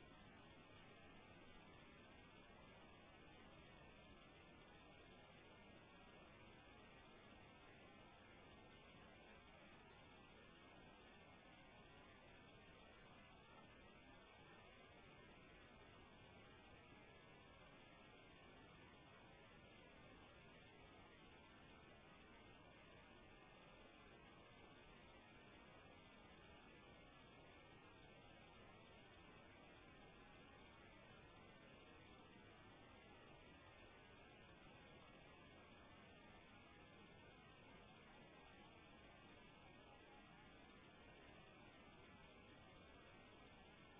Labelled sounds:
Blakiston's Fish Owl (Bubo blakistoni)
- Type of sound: duet